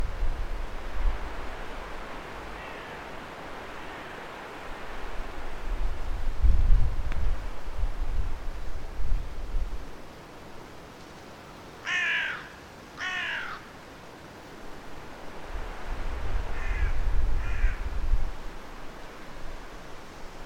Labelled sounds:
Carrion Crow (Corvus corone)
- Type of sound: nocturnal flight call
- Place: Great Britain (near London), Greater London, England, United Kingdom
- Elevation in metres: 70
- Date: 2021-02-08 20:10